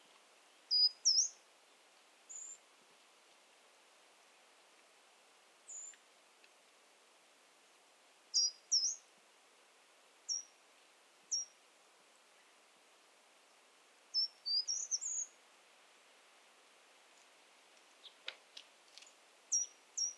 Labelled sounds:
Short-toed Treecreeper (Certhia brachydactyla)
- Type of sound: call, song
- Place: Gmina Ostrów, Ropczyce-Sędziszów County, Podkarpackie Voivodeship, Poland
- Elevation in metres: 200
- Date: 2021-03-14 12:20
- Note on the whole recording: probably 2 males, edge of forest, on the birch